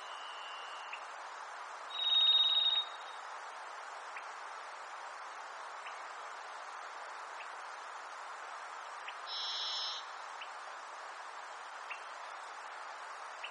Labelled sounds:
Varied Thrush (Ixoreus naevius)
- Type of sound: song